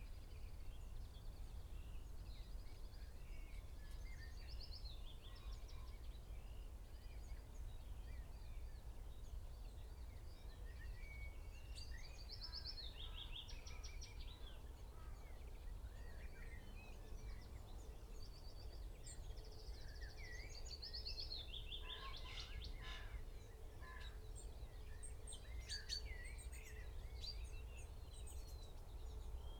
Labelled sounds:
Willow Warbler (Phylloscopus trochilus)
- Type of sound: song